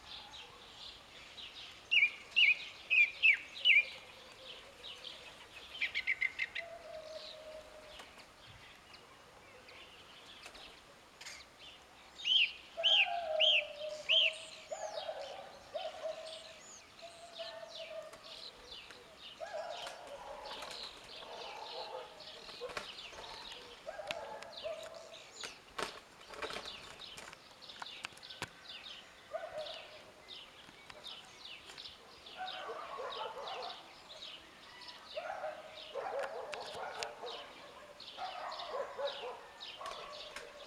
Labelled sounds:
Song Thrush (Turdus philomelos)
- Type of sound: song